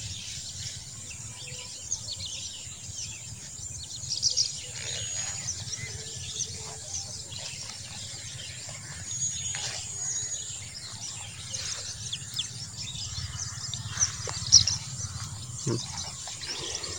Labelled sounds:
Paddyfield Pipit (Anthus rufulus)